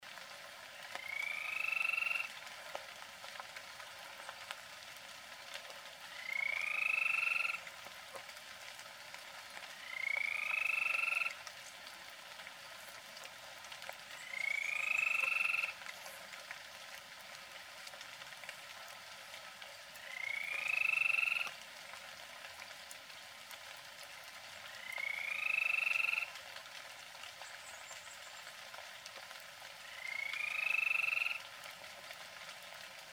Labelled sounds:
Pale-bellied Tapaculo (Scytalopus griseicollis)